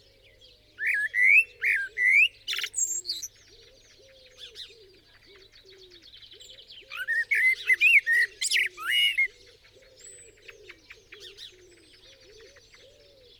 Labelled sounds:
Common Blackbird (Turdus merula)
- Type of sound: song